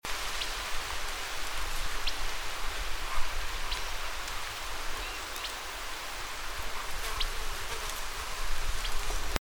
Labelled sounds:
Willow Flycatcher (Empidonax traillii)
- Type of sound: call
- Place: Rocky Point Bird Observatory, Metchosin, Vancouver Island, BC, Canada
- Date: 2012-08-06 10:14